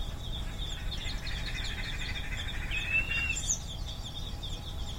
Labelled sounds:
Grant's Wood Hoopoe (Phoeniculus granti)
- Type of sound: call
- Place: Buffalo Springs and Samburu Reserves, Isiolo, Kenya
- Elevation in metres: 850
- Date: 2015-04-04 07:30